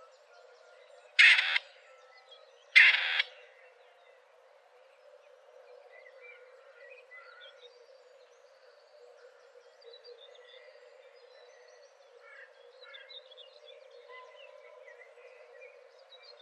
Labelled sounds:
Grey Partridge (Perdix perdix)
- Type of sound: song